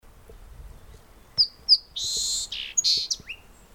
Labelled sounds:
Song Sparrow (Melospiza melodia)
- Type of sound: song
- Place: Mision San Fernando, Mexico
- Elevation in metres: 400
- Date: 2006-05-07